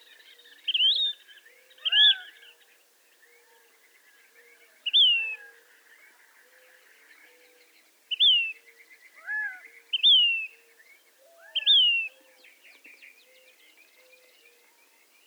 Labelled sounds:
Say's Phoebe (Sayornis saya)
- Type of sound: song